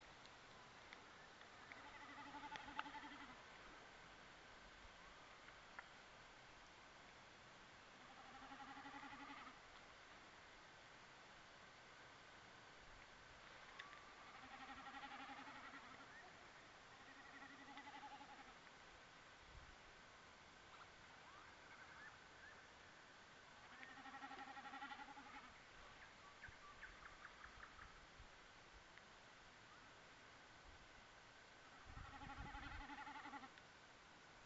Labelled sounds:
Common Snipe (Gallinago gallinago)
- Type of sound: flight call, song
- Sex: male
- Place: Gornomariyskiy rayon, Mari El Republic, Russian Federation
- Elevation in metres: 90
- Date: 2013-05-18 22:00